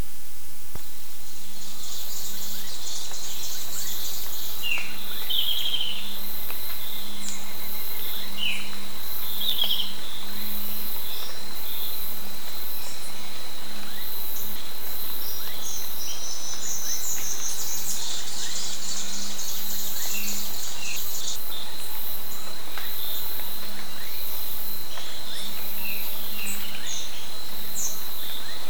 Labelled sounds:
Black-capped Tanager (Stilpnia heinei)
- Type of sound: song
- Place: Parque Regional Barbas-Bremen, Filandia, Quindio. Sector Bremen-La Popa, Colombia
- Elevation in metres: 1900
- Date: 2008-02-08 06:30
- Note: OHM23A 2454